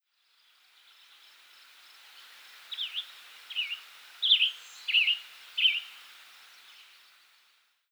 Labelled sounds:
Western Tanager (Piranga ludoviciana)
- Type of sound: song
- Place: Gregory Canyon, Boulder Co., Colorado, United States
- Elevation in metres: 1700
- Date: 2016-06-26 07:07